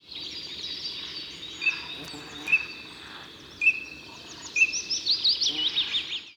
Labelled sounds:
Eurasian Teal (Anas crecca)
- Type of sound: call
- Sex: male
- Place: Nagļu pagasts, Latvia
- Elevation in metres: 90
- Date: 2008-04-28 09:35